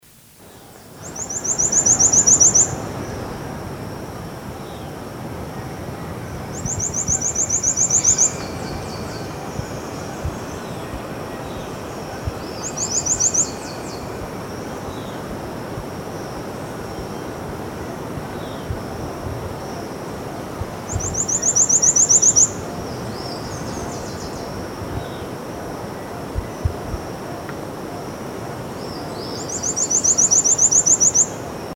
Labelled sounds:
Fawn-breasted Tanager (Pipraeidea melanonota)
- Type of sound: song
- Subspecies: venezuelensis
- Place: Carchi: Chilma, Ecuador
- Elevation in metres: 1940
- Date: 2002-02-05 07:10